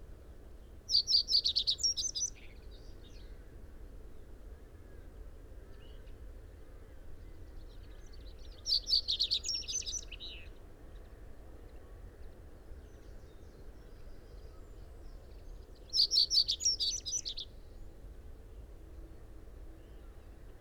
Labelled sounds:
Common Reed Bunting (Emberiza schoeniclus)
- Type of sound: song